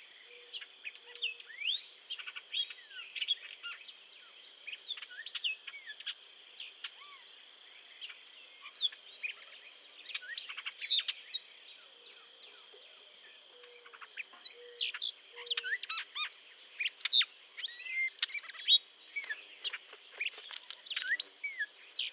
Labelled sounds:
Hooded Oriole (Icterus cucullatus)